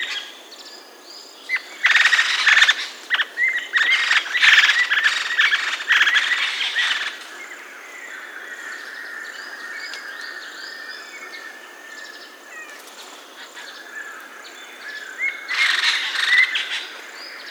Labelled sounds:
Lesser Necklaced Laughingthrush (Garrulax monileger)
- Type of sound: call